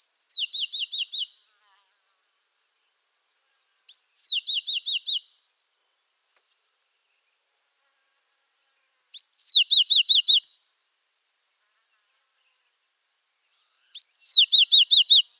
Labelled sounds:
Bewick's Wren (Thryomanes bewickii)
- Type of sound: song